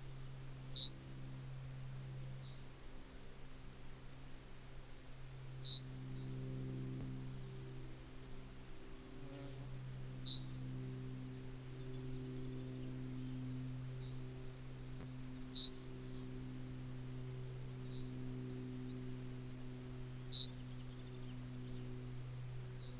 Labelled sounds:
Yellowhammer (Emberiza citrinella)
- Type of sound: call